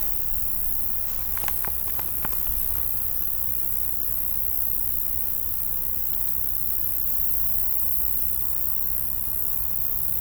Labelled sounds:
Roesel’s Bush-cricket (Roeseliana roeselii)
- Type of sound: calling song
- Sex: male
- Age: adult
- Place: Cheboksary, Gorod Cheboksary, Chuvashia, Russian Federation
- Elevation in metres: 140
- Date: 2023-08-30 13:30